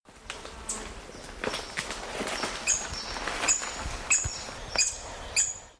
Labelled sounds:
Roraiman Barbtail (Roraimia adusta)
- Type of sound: call
- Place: La Escalera, Bolívar, Venezuela
- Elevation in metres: 1400
- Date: 2015-02-05 00:00